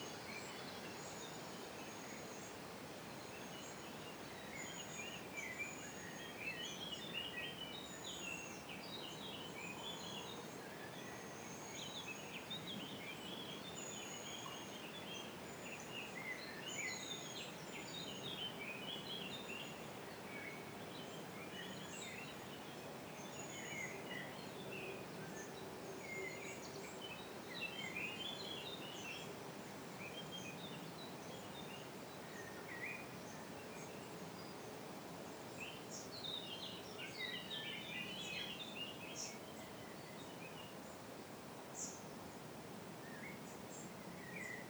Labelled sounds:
Spotted Flycatcher (Muscicapa striata)